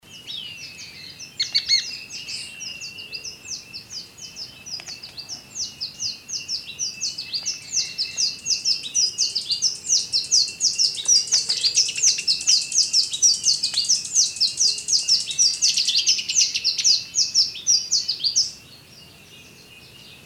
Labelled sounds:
Yellow-crowned Whitestart (Myioborus flavivertex)
- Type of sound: duet
- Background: Synallaxis fuscorufa (song), Elaenia frantzii (call), Mecocerculus leucophrys (call)
- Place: Magdalena: San Lorenzo ridge, Sierra Nevada de Santa Marta, Colombia
- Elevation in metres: 2580
- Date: 2007-02-06 07:12
- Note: Humid forest. Krabbe (2008) cut 4. Tape reference: A 633-639